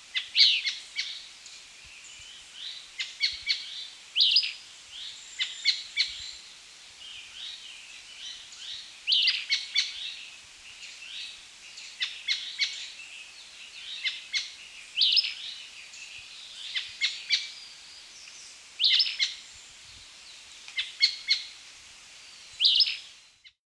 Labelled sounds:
Sierran Elaenia (Elaenia pallatangae)